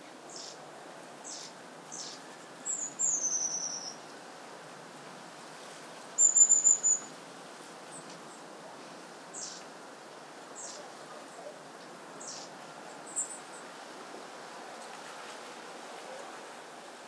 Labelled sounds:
Long-tailed Tit (Aegithalos caudatus)
- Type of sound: call